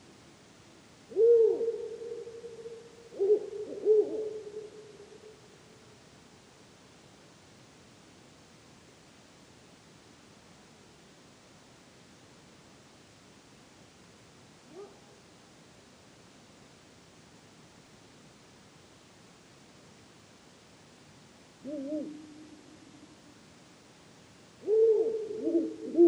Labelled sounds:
Ural Owl (Strix uralensis)
- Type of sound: song